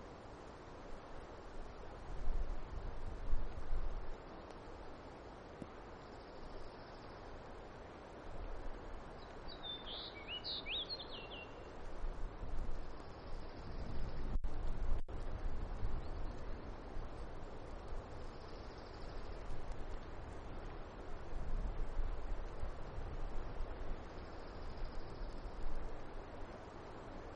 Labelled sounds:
Red Fox Sparrow (Passerella iliaca)
- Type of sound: song